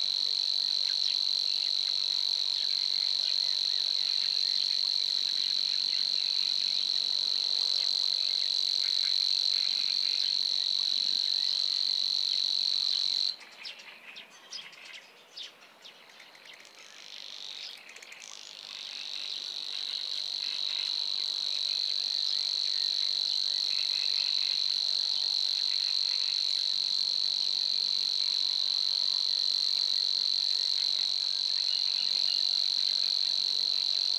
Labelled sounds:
Savi's Warbler (Locustella luscinioides)
- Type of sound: song